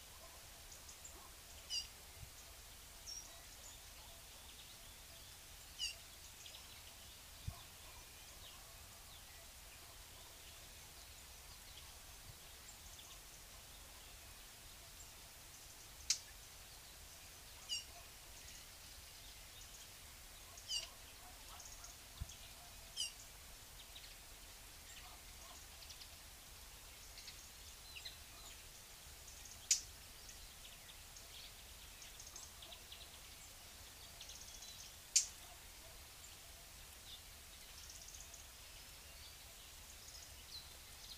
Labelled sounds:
Eurasian Blackcap (Sylvia atricapilla)
- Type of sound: call